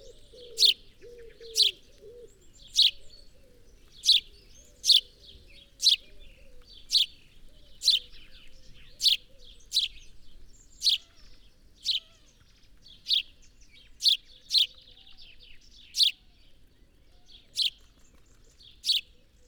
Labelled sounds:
Eurasian Tree Sparrow (Passer montanus)
- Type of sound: call